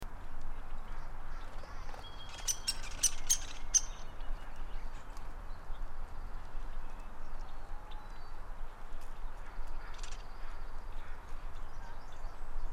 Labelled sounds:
Downy Woodpecker (Dryobates pubescens)